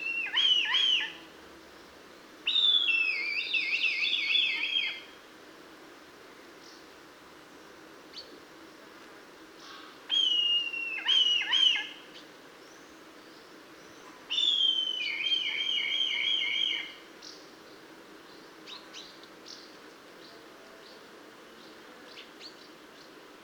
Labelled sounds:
Red Kite (Milvus milvus)
- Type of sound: begging call